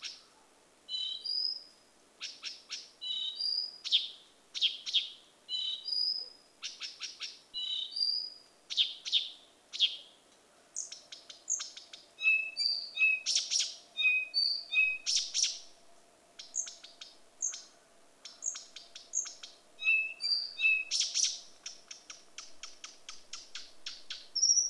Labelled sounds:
Blyth's Reed Warbler (Acrocephalus dumetorum)